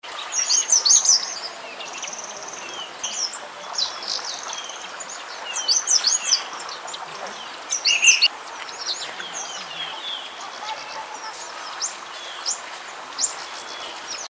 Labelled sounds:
Rufous-vented Yuhina (Yuhina occipitalis)
- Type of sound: call
- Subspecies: occipitalis
- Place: Lamperi Royal Botanical Park, Bhutan
- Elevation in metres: 2800
- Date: 2012-11-06 14:30
- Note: A large group of mixed Yuhinas here moving about the foliage at the edge of the gardens. I've tried to cut out some of the other species calls